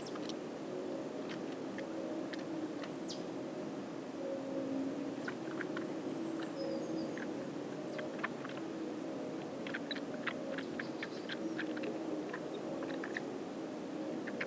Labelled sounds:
Great Spotted Woodpecker (Dendrocopos major)